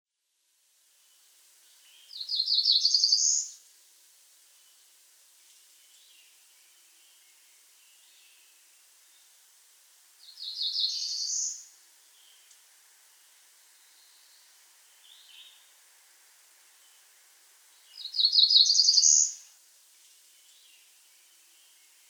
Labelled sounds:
Cerulean Warbler (Setophaga cerulea)
- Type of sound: song
- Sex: male
- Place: George Montgomery Sanctuary, Brome-Missisquoi, Québec, Canada
- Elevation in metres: 70
- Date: 2014-05-18 10:56
- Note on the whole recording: Habitat: mature broadleaf forest